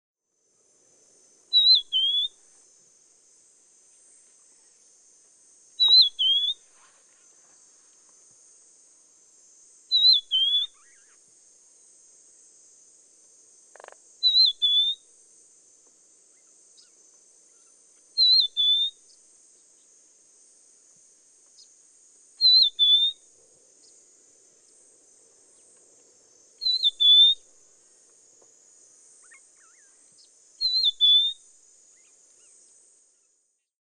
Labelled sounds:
Rufous-naped Lark (Mirafra africana)
- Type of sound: song
- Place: Etosha National Park, east side, Namibia
- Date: 2016-11-15 14:00